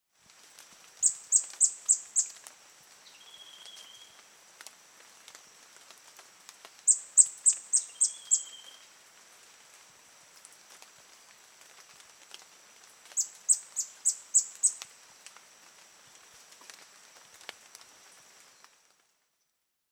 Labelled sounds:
Checker-throated Stipplethroat (Epinecrophylla fulviventris)
- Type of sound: song
- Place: Pipeline Road, Colon, Panama
- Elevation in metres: 100
- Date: 2010-12-26 10:24